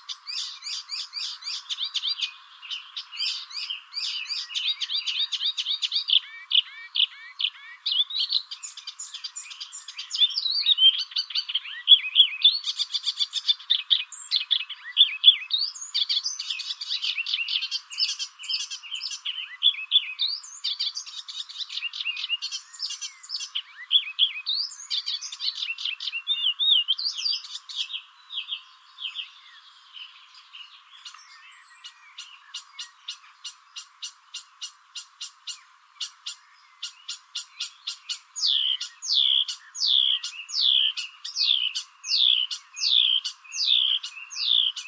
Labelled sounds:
Icterine Warbler (Hippolais icterina)
- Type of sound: song